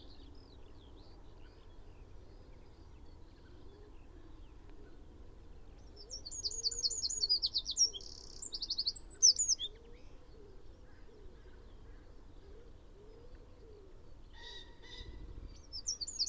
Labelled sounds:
Eurasian Wren (Troglodytes troglodytes)
- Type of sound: song